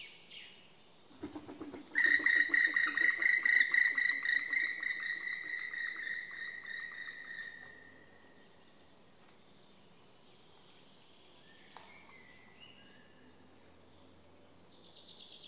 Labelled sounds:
Black Woodpecker (Dryocopus martius)
- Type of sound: call, flight call, wing beats
- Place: Stolowe Mts. NP, Kudowa-Zdrój, kłodzki, Województwo dolnośląskie, Poland
- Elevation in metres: 750
- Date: 2022-06-22 19:00